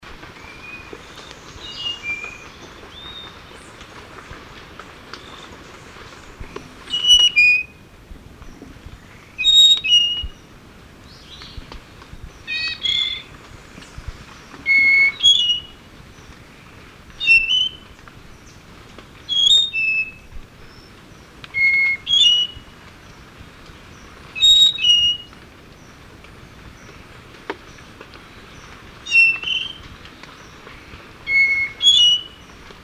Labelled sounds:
Speckled Nightingale-Thrush (Catharus maculatus)
- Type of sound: song
- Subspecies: maculatus
- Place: Guayas: 13.5 km N Salanguillo, Ecuador
- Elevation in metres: 620
- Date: 1992-07-18 08:50